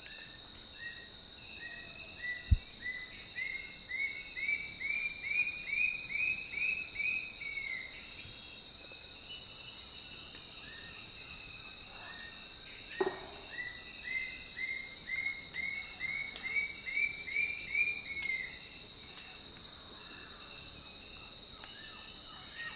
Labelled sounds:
Citron-bellied Attila (Attila citriniventris)